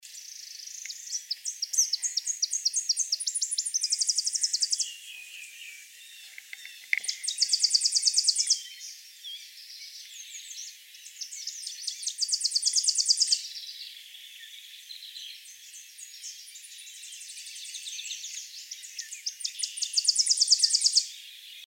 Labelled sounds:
Tennessee Warbler (Leiothlypis peregrina)
- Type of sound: song
- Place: Tawas Point, Michigan, United States
- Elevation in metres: 180
- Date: 2016-05-21
- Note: Editing: High-pass filter, cutoff frequency 2kHz, some amplification. Equipment: Olympus WS-822 digital recorder with Audio-technica ATR 6550 shotgun